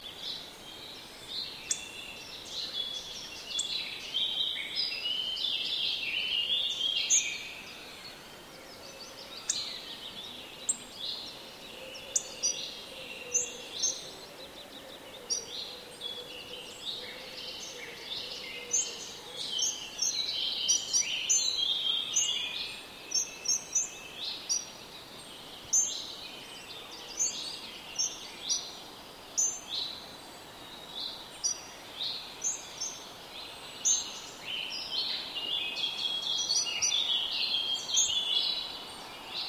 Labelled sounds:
Hawfinch (Coccothraustes coccothraustes)
- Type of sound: call
- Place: Kotten, Winterswijk, Gelderland, Netherlands
- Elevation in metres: 40
- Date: 2017-04-16 08:00